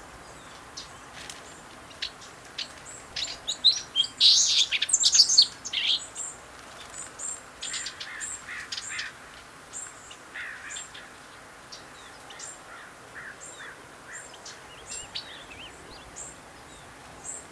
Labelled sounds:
Song Sparrow (Melospiza melodia)
- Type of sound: song